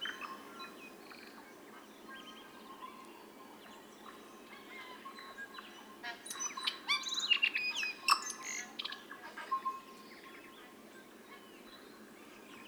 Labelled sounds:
Tui (Prosthemadera novaeseelandiae)
- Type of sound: song